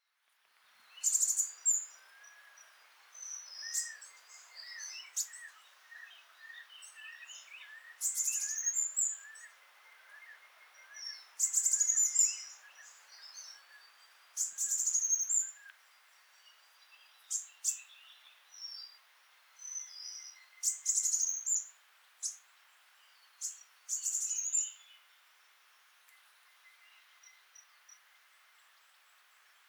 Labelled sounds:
Black-throated Sunbird (Aethopyga saturata)
- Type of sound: call, song
- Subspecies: ochra
- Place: Tad Fane, Paksong KM38, Champasak, Laos
- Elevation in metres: 950
- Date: 2022-01-30 07:45
- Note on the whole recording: Female-type (imm. male?) singing